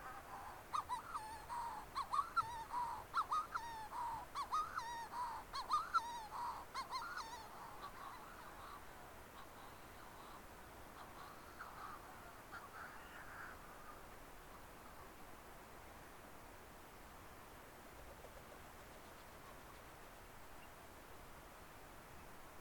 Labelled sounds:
Manx Shearwater (Puffinus puffinus)
- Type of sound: song